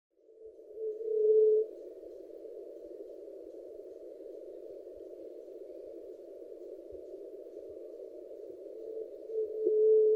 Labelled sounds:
White-tipped Dove (Leptotila verreauxi)
- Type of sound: call
- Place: Morazan, El Salvador
- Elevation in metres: 1400
- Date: 2013-11-03 09:00